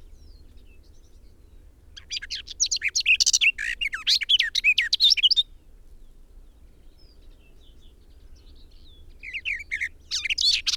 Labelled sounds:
Garden Warbler (Sylvia borin)
- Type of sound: song